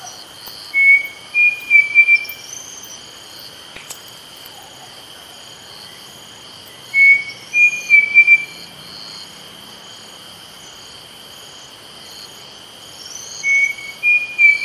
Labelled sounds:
Pavonine Cuckoo (Dromococcyx pavoninus)
- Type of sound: song
- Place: Setor Samambaia, mata seca, perto da UFG-Agronomia, Goiânia-Goiás, Brazil
- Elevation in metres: 750
- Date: 2019-09-16 18:26